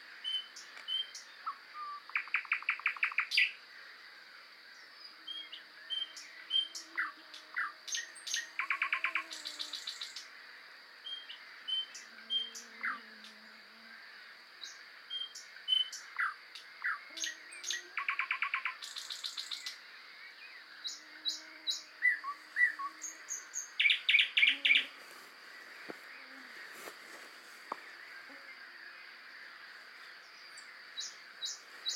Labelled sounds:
Thrush Nightingale (Luscinia luscinia)
- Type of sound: song